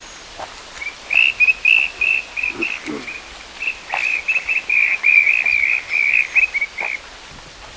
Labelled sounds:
Rainbow Bee-eater (Merops ornatus)
- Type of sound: call, flight call
- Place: Pantar Island, near Bagang, Indonesia
- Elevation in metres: 80
- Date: 2014-10-09 16:00